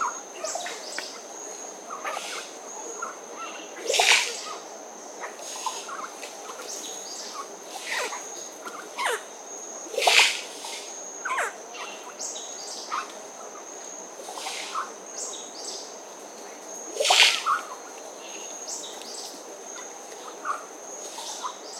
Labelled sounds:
Montezuma Oropendola (Psarocolius montezuma)
- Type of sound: call